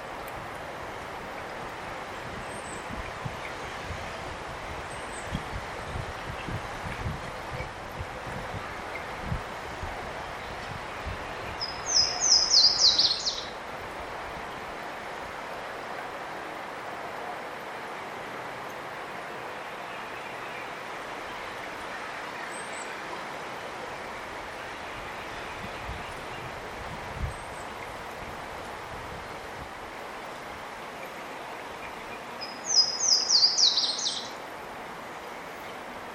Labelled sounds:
Louisiana Waterthrush (Parkesia motacilla)